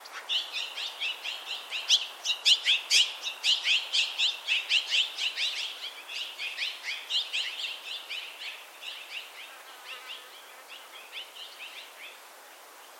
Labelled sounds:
Mexican Jay (Aphelocoma wollweberi)
- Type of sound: call
- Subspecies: arizonae
- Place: FR 42B, East Turkey Creek Rd, Chiricahuas, Cochise County, Arizona, United States
- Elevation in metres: 1900
- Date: 2013-05-04 06:40